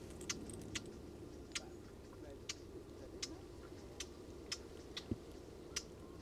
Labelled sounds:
Eurasian Blackcap (Sylvia atricapilla)
- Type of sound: call
- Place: Carolles, Manche, Normandie, France
- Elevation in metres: 60
- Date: 2021-09-18 17:00